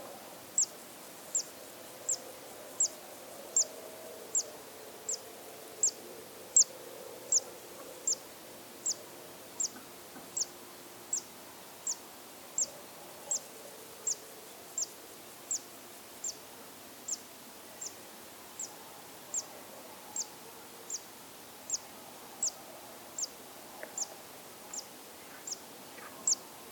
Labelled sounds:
Zitting Cisticola (Cisticola juncidis)
- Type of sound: song